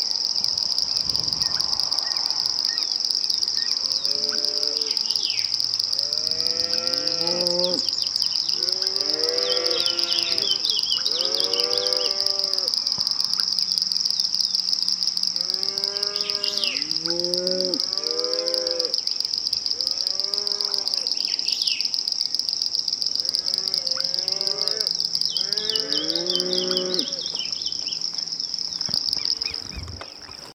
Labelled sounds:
Ultramarine Grosbeak (Cyanoloxia brissonii)
- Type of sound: song